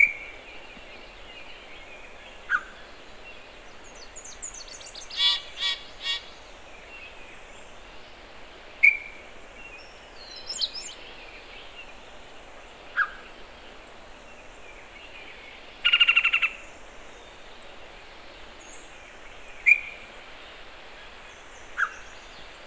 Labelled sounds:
Yellow-breasted Chat (Icteria virens)
- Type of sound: song